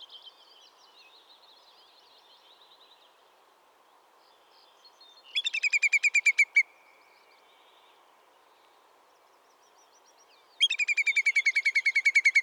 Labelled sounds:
Eurasian Whimbrel (Numenius phaeopus)